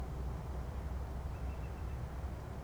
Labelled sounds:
Eurasian Whimbrel (Numenius phaeopus)
- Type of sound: nocturnal flight call
- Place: Saint-Junien, Haute-Vienne, Nouvelle-Aquitaine, France
- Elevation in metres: 220
- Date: 2022-04-09 03:21